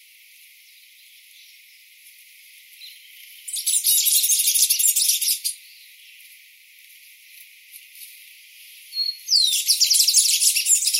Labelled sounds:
Black-capped Warbling Finch (Microspingus melanoleucus)